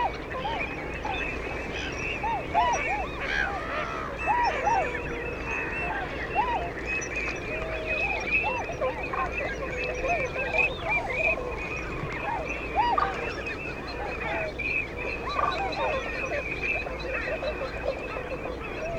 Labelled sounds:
Tundra Swan (Cygnus columbianus)